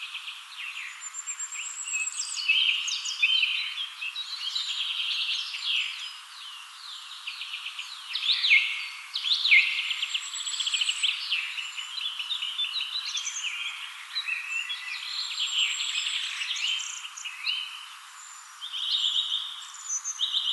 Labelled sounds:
Common Firecrest (Regulus ignicapilla)
- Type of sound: call